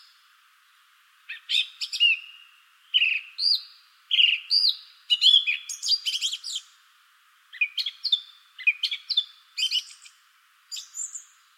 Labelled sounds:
Song Thrush (Turdus philomelos)
- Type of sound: song